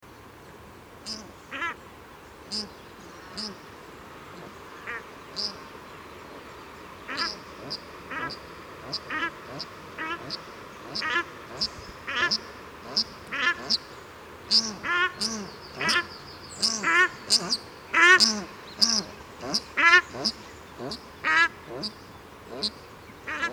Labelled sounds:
Australian Shelduck (Tadorna tadornoides)
- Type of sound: flight call
- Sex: female, male
- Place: Eugenana, Devonport City Council, Tasmania, Australia
- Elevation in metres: 30
- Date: 2020-06-11 09:30
- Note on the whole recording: Pair calling in flight as they circled overhead